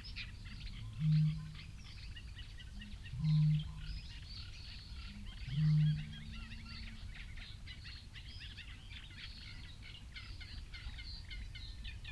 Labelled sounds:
Eurasian Bittern (Botaurus stellaris)
- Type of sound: song